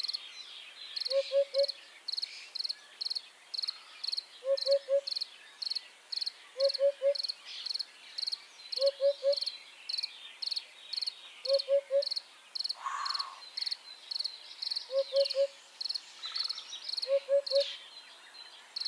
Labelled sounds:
Eurasian Hoopoe (Upupa epops)